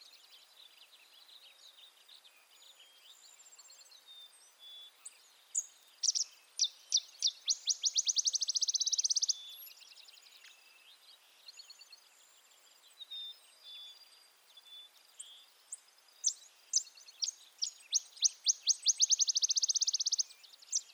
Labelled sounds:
Botteri's Sparrow (Peucaea botterii)
- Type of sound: song